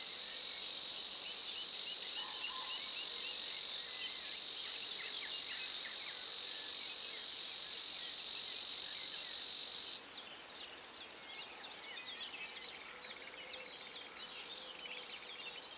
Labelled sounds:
Savi's Warbler (Locustella luscinioides)